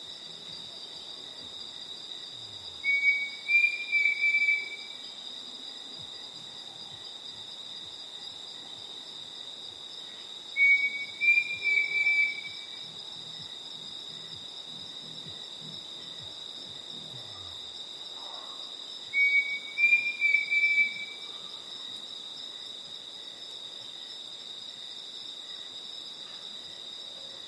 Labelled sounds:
Pavonine Cuckoo (Dromococcyx pavoninus)
- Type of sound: song